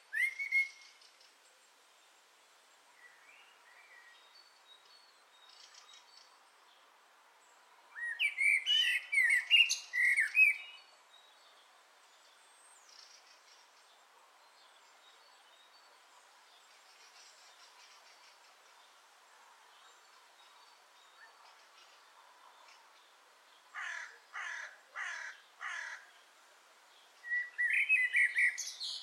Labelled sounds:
Common Blackbird (Turdus merula)
- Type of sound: song